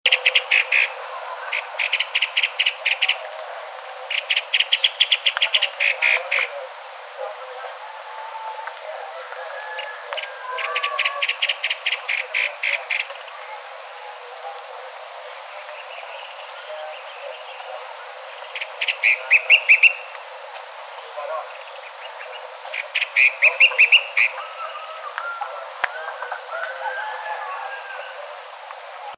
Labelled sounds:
Flavescent Bulbul (Pycnonotus flavescens)
- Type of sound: call
- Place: Kanpetlet, Mindat, Chin State, Myanmar
- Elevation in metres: 1800
- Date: 2018-04-01 17:30